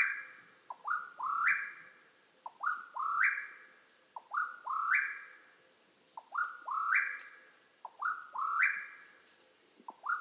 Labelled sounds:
Mexican Whip-poor-will (Antrostomus arizonae)